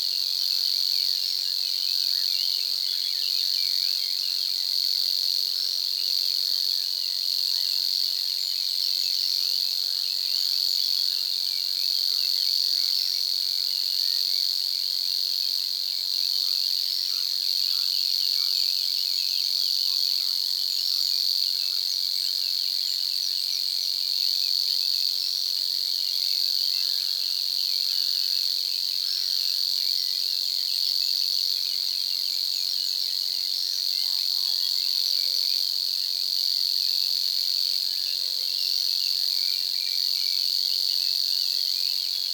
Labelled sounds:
Savi's Warbler (Locustella luscinioides)